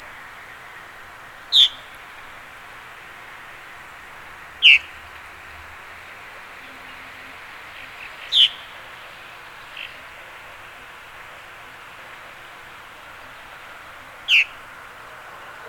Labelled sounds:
Purple Martin (Progne subis)
- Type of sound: call
- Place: Plum Island, Newbury, Essex County, Massachusetts, United States
- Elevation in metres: 0
- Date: 2010-07-31